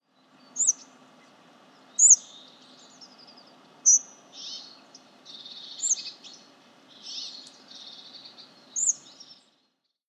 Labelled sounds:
Hawfinch (Coccothraustes coccothraustes)
- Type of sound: call
- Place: Umeå stad, Västerbottens län, Sweden
- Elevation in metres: 10
- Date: 2022-09-11 10:00